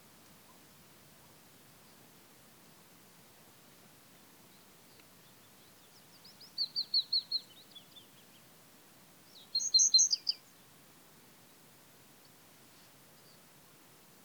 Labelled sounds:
Common Reed Bunting (Emberiza schoeniclus)
- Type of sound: song